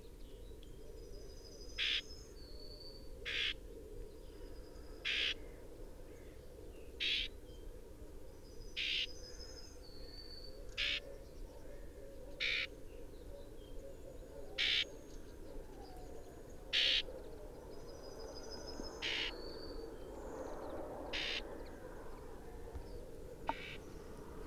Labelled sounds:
Common Whitethroat (Curruca communis)
- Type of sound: call